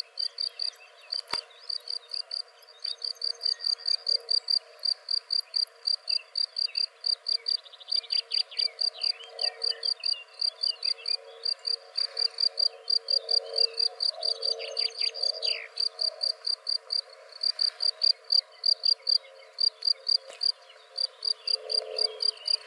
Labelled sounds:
Field Cricket (Gryllus campestris)
- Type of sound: song